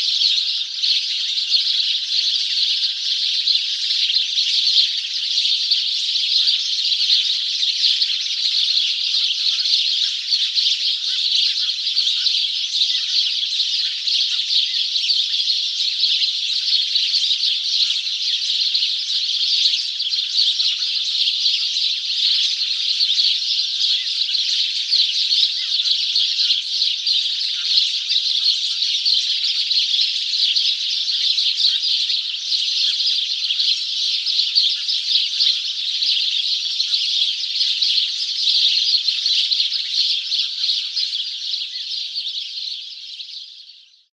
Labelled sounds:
House Sparrow (Passer domesticus)
- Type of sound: song